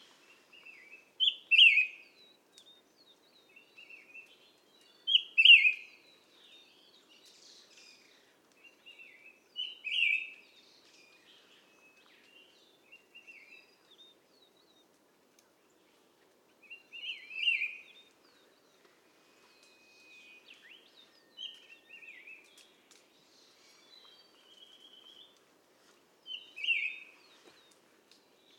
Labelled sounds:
White-whiskered Laughingthrush (Trochalopteron morrisonianum)
- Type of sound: song